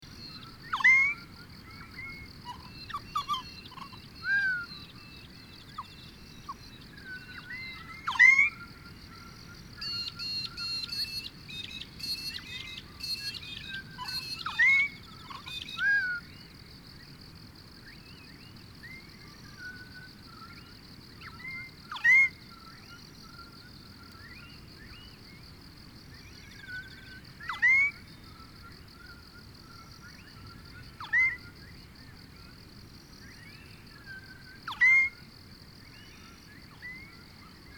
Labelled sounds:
Pied Currawong (Strepera graculina)
- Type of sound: call
- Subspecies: crissalis
- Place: Kings Beach, Lord Howe Island, Australia
- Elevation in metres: 0
- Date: 2002-04-10 08:00
- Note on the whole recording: Unedited recording of distributed small groups of lord howe island currawongs gathering in and moving between isolated pasture trees. Approximately 40-50 birds in total. Birds flew between trees individually or in small groups, calling while perched and while on the wing. The currawong mobs gathered and vocalised like this shortly after dawn and before dusk each day. During the day, individual birds were often seen in the adjacent dense forest covering the slopes of the islands three mountains. Peewee and masked lapwing were also present and audible from time to time. Bright, cool morning